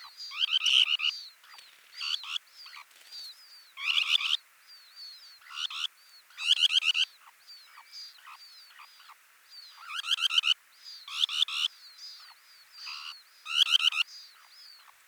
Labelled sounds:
Dunlin (Calidris alpina)